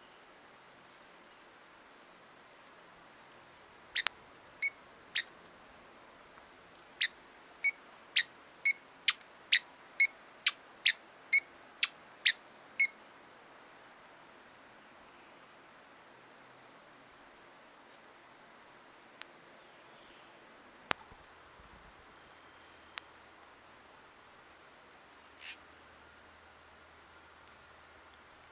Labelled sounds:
Hooded Visorbearer (Augastes lumachella)
- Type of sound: song